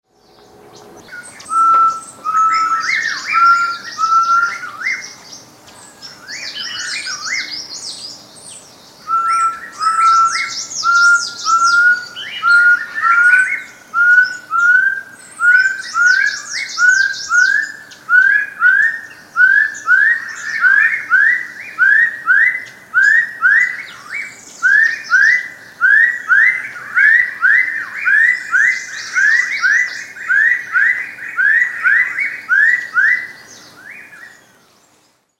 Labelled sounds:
Rufous-throated Partridge (Arborophila rufogularis)
- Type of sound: song
- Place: Doi Inthanon, Thailand
- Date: 1998-02-25